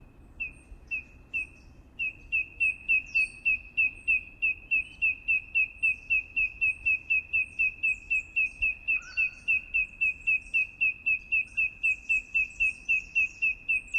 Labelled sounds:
White-throated Treecreeper (Cormobates leucophaea)
- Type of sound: Agitated Call
- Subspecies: leucophaea
- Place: Moggill State Forest, Australia
- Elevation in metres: 200
- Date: 2011-08-04
- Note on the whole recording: After about 30 secs the pitch and rate change for no apparent reason. The bird was responding to another which called presumably from within its territory. I've not heard such a long series before